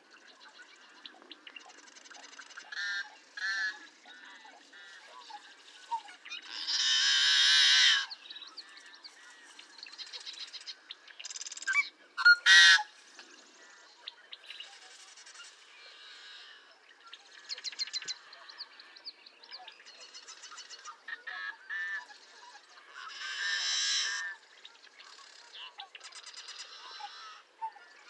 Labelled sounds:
Yellow-headed Blackbird (Xanthocephalus xanthocephalus)